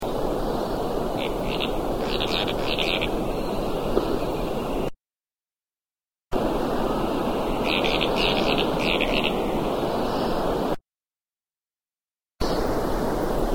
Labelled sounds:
Black-tailed Tityra (Tityra cayana)
- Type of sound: call, song
- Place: Guus Knijnenburg's Farm, Santa Cruz, Bolivia
- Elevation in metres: 275
- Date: 1994-02-18 10:00
- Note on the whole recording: Consists of eight parts, tape recorded with intervals from 14 to 48 seconds (av. 30 s). During the intervals the bird was silent